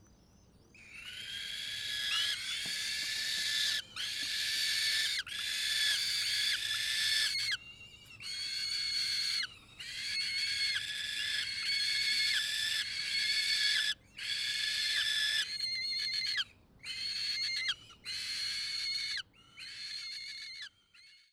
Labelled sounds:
Peregrine Falcon (Falco peregrinus)
- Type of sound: begging call